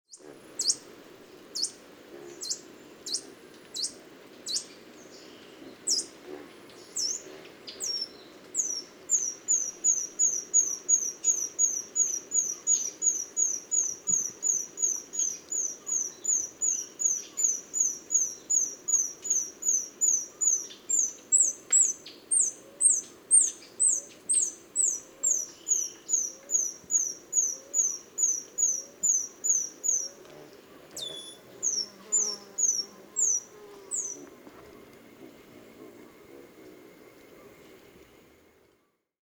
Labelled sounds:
Reddish Hermit (Phaethornis ruber)